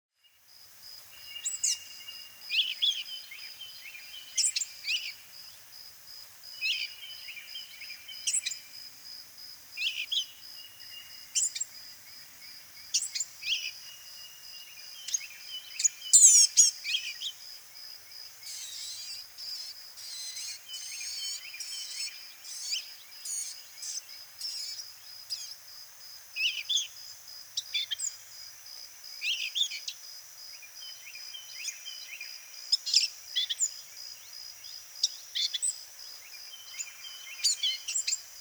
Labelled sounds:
Blue-grey Gnatcatcher (Polioptila caerulea)
- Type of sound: song
- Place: Tosohatchee Wildlife Management Area, Orange County, Florida, United States
- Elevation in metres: 10
- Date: 2014-03-04 09:27